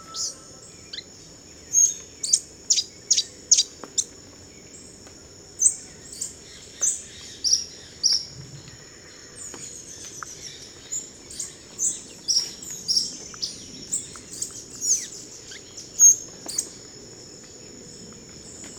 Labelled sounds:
Scaly-breasted Hummingbird (Phaeochroa cuvierii)
- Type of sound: song